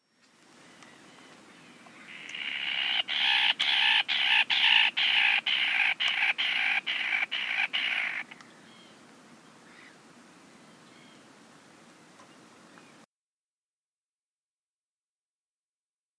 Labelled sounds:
Black Rail (Laterallus jamaicensis)
- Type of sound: call
- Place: desembocadura del rio Maipo, Chile
- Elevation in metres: 0
- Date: 2017-07-23 17:00